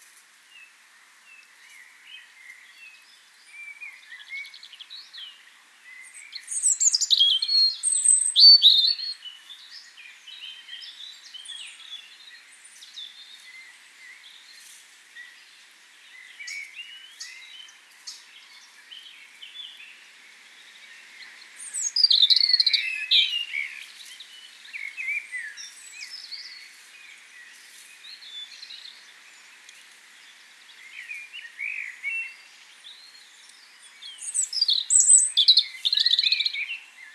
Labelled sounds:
European Robin (Erithacus rubecula)
- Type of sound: song